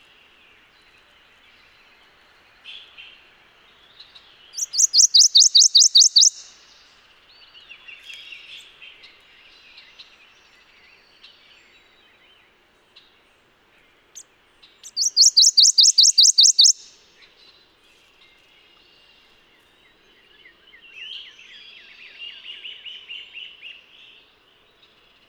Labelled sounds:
Prothonotary Warbler (Protonotaria citrea)